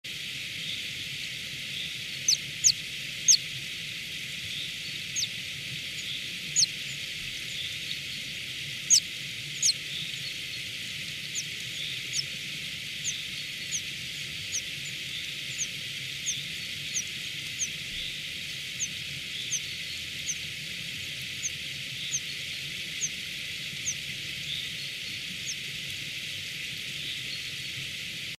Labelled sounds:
White-throated Dipper (Cinclus cinclus)
- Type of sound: begging call, call
- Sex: female, male
- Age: juvenile
- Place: Selva de Irati, Spain
- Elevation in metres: 800
- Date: 2017-04-28